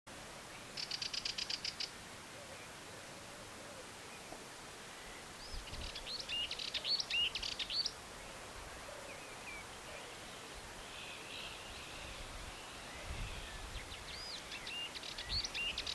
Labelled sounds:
Sardinian Warbler (Curruca melanocephala)
- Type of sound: call, song
- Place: ruta del agua, guillena, sevilla, andalucía, Spain
- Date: 2015-06-03
- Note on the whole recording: Bosque mediterráneo con acebuches, algunos pinos y algunas quercíneas. hay buen matorral de sotobosque y el suelo es rocoso y escarpado